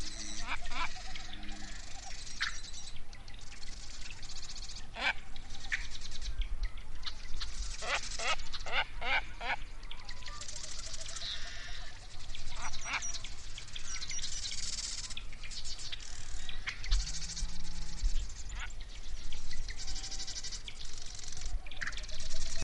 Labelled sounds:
White-faced Ibis (Plegadis chihi)
- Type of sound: alarm call